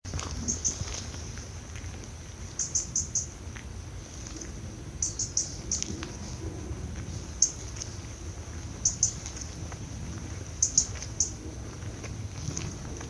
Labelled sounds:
European Robin (Erithacus rubecula)
- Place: Uitkerkse Polders (near Blankenberge), West-Vlaanderen, Vlaams Gewest, Belgium
- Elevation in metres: 0
- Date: 2022-10-15 09:00